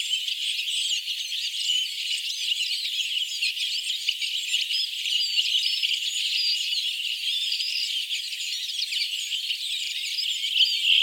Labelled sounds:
Redwing (Turdus iliacus)